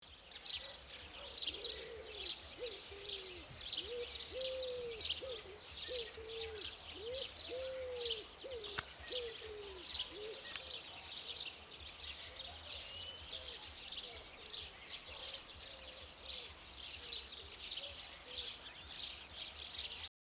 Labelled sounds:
Common Wood Pigeon (Columba palumbus)
- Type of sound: song
- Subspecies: palumbus
- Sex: male
- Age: adult
- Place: Toky, Pidvolochys'kyi district, Ternopil's'ka oblast, Ukraine
- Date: 2020-04-21 19:31